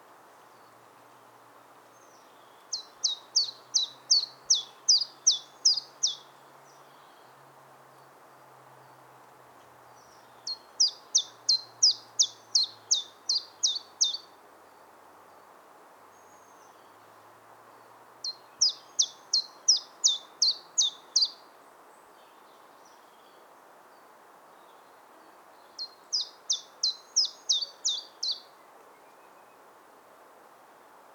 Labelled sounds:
Common Chiffchaff (Phylloscopus collybita)
- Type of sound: song